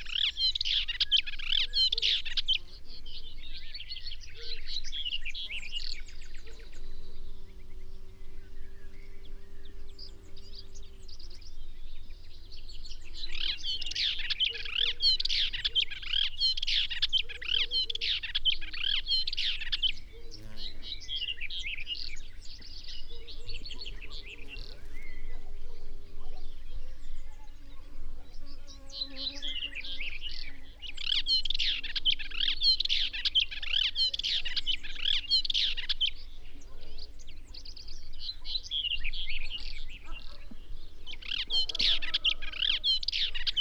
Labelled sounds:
Upcher's Warbler (Hippolais languida)
- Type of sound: song